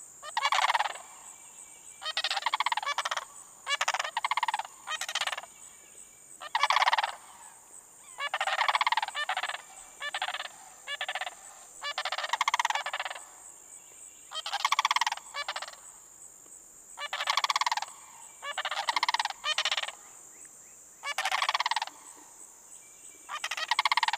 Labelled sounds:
Sandhill Crane (Antigone canadensis)